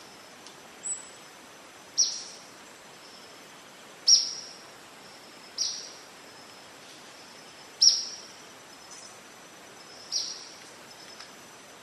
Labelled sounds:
Ornate Flycatcher (Myiotriccus ornatus)
- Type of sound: call